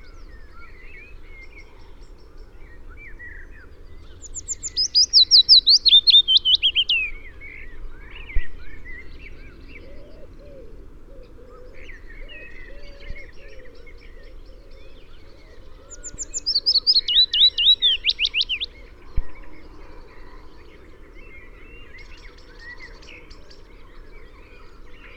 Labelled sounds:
Willow Warbler (Phylloscopus trochilus)
- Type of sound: song